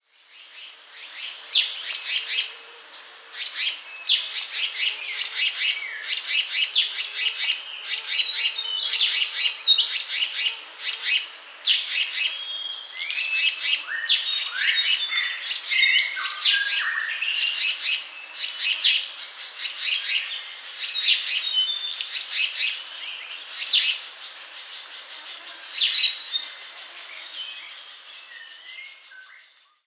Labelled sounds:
Black-naped Monarch (Hypothymis azurea)
- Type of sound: alarm call
- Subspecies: montana
- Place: Yai Tai Moo 5 Community Forest, Muang Yai, Wiang Kaen District, Chiang Rai, Thailand
- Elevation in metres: 600
- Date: 2023-05-07 08:57
- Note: Same individual as XC799471